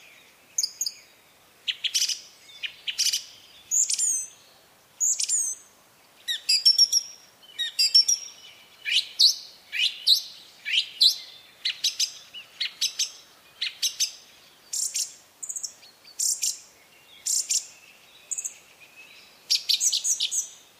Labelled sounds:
Song Thrush (Turdus philomelos)
- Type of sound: song